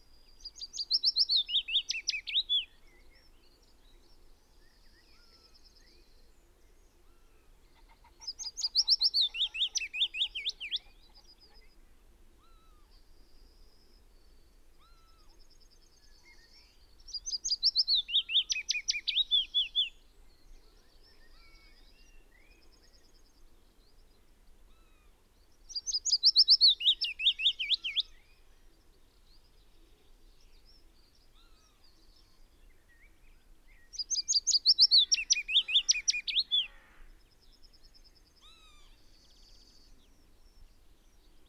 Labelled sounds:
Willow Warbler (Phylloscopus trochilus)
- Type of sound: song